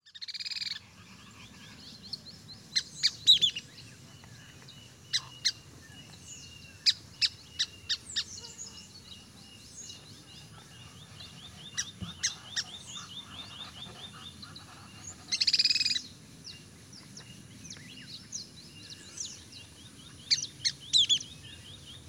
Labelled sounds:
Mouse-colored Tyrannulet (Phaeomyias murina)
- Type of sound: call, song
- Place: Piedras, Tolima, Colombia
- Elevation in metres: 650
- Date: 2022-04-17 08:30